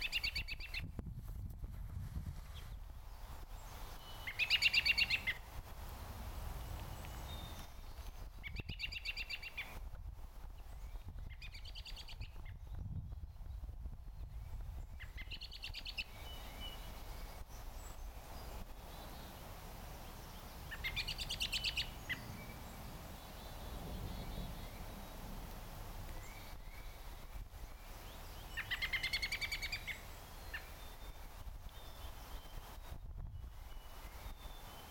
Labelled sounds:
American Robin (Turdus migratorius)
- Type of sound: call